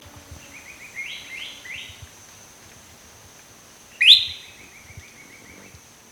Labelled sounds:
Blue-backed Manakin (Chiroxiphia pareola)
- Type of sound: song
- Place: Carajás, Aguas Claras area, Pará, Brazil
- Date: 2005-01-20 13:00
- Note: ID certainty 100%. (Archiv. tape 356 side B track 29 seq. B)